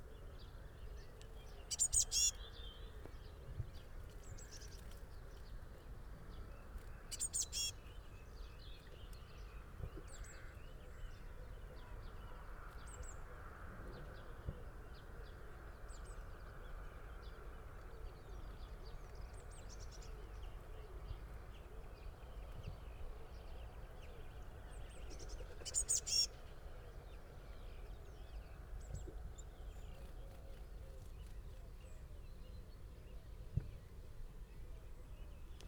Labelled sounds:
Eurasian Blue Tit (Cyanistes caeruleus)
- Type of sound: call